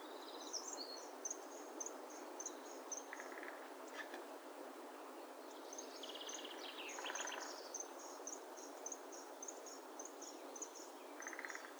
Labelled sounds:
Common Kingfisher (Alcedo atthis)